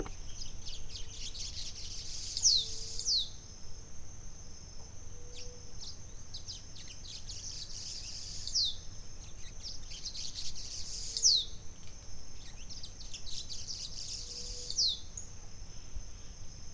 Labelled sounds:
Blue-and-white Swallow (Pygochelidon cyanoleuca)
- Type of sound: song
- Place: Canal do Camboatá, Niterói, Rio de Janeiro, Brazil
- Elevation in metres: 10
- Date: 2019-10-07 07:10